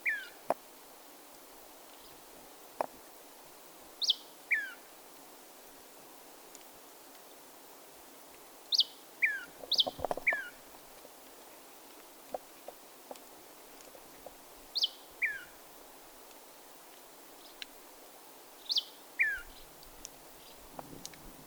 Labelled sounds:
Long-billed Wren (Cantorchilus longirostris)